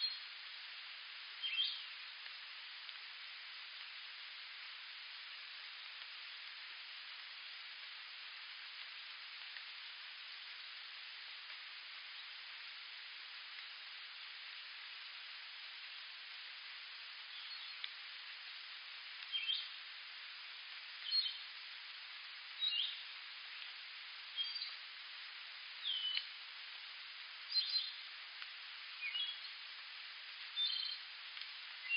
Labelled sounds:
Andean Solitaire (Myadestes ralloides)